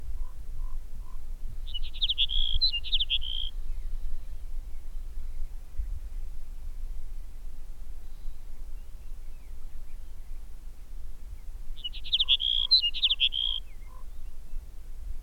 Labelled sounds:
Sagebrush Sparrow (Artemisiospiza nevadensis)
- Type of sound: song
- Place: Browns Park SWA, Moffat Co., Colorado, United States
- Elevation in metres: 2000
- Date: 2007-04-01 10:00